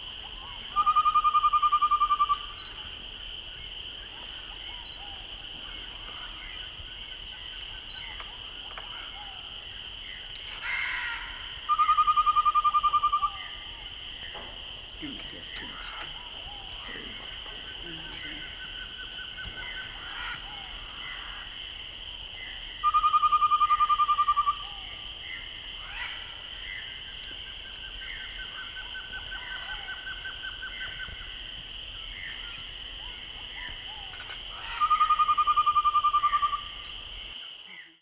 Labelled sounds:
Amazonian Pygmy Owl (Glaucidium hardyi)
- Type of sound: song